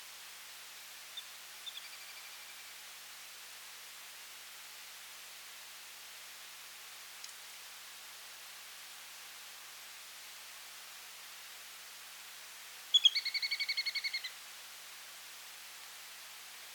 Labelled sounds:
Little Grebe (Tachybaptus ruficollis)
- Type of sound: nocturnal flight call
- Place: Belton Woods, Grantham, United Kingdom
- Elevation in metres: 130
- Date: 2021-03-31 01:30
- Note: Very low Nocturnal flight call